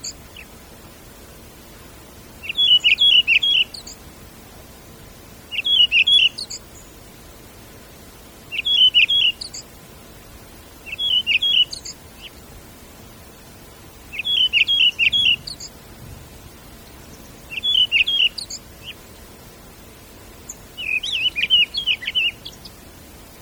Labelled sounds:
Chiguanco Thrush (Turdus chiguanco)
- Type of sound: song